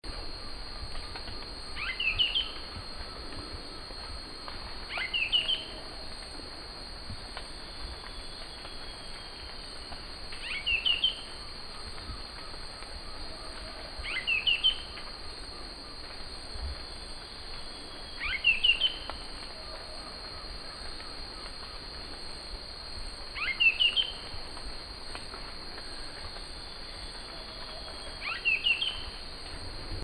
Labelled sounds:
Manicore Warbling Antbird (Hypocnemis rondoni)
- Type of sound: call
- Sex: male
- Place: Machadinho d'Oeste, Rondônia, Brazil
- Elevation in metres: 120
- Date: 2014-01-26 10:30